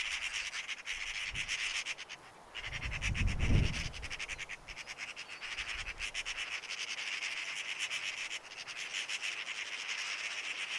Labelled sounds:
Eurasian Magpie (Pica pica)
- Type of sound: call